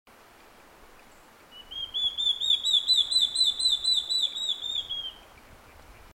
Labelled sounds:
Large-tailed Antshrike (Mackenziaena leachii)
- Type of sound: song
- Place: Itatiaia National Park, RJ, Brazil
- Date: 2008-10-20 12:00